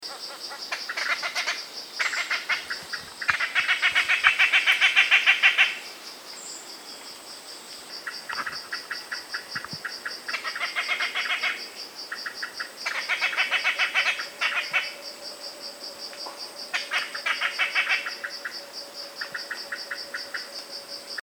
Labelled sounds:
Swamp Palm Bulbul (Thescelocichla leucopleura)
- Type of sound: call
- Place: Kakum NP (walkway), Ghana
- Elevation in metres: 220
- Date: 2016-04-06